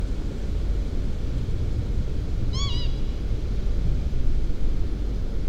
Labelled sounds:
Northern Lapwing (Vanellus vanellus)
- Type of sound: nocturnal flight call
- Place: Bremerhaven, Bremen, Germany
- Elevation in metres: 10
- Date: 2023-07-01 01:30